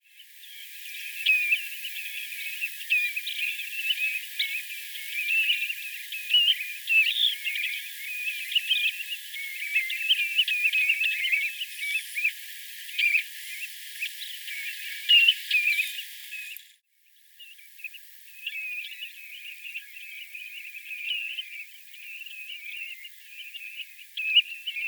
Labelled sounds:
Common Ringed Plover (Charadrius hiaticula)
- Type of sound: flight call
- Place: Helmsand, Elpersbüttel, Dithmarschen, Germany
- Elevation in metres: 0
- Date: 2013-08-26 16:24